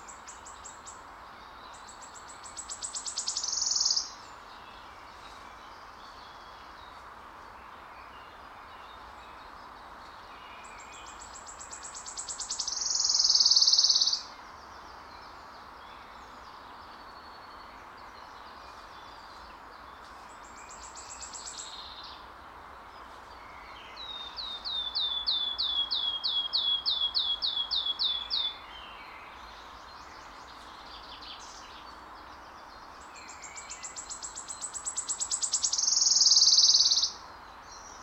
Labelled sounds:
Wood Warbler (Phylloscopus sibilatrix)
- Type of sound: song